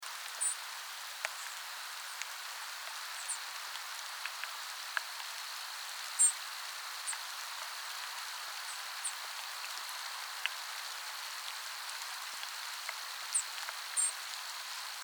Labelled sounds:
Nelson's Sparrow (Ammospiza nelsoni)
- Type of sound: flight call
- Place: Pine Dunes Forest Preserve, Lake County, Illinois, United States
- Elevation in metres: 240
- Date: 2016-10-02 08:52
- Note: Given while perched